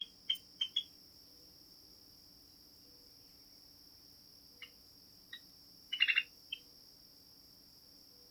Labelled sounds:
Rusty-fronted Tody-Flycatcher (Poecilotriccus latirostris)
- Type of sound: call, song
- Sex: male
- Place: Refugio Biológico de Mbaracayú (near Salto del Guairá), Salto del Guairá, Canindeyú, Paraguay
- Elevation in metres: 260
- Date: 2022-02-08 09:20